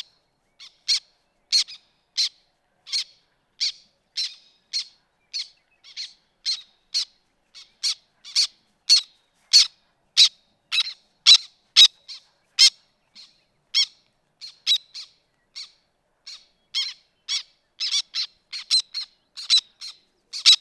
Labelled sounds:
Black Tern (Chlidonias niger)
- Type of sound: call